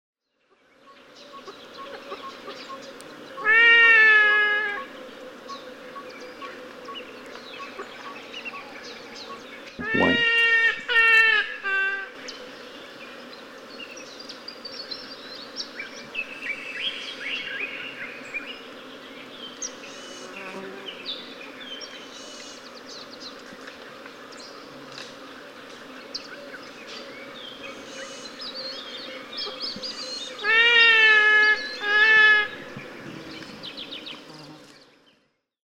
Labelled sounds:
Trumpeter Hornbill (Bycanistes bucinator)
- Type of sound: call
- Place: Kasanka National Park, Northern Province, Zambia
- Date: 2016-09-22 07:30